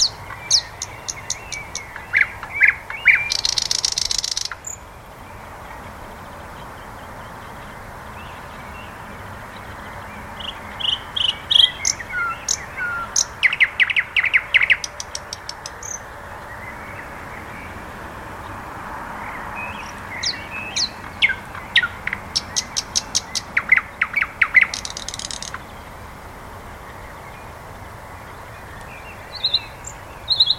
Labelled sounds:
Thrush Nightingale (Luscinia luscinia)
- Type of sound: song